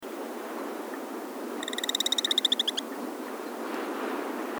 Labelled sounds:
Henderson's Ground Jay (Podoces hendersoni)
- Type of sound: call
- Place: Sw of Dalanzadgad, Omnogovi, Mongolia
- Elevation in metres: 1700
- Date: 2013-05-10 10:00